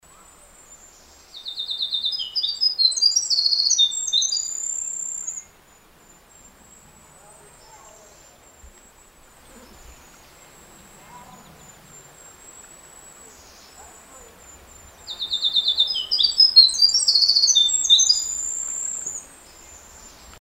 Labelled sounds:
Winter Wren (Troglodytes hiemalis)
- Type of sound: song
- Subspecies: pullus
- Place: Carver's Gap Parking area, Roan Mountain State Park, North Carolina, United States
- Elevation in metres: 1700
- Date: 2013-05-27 09:30
- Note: In Fraser Fir and brushy understory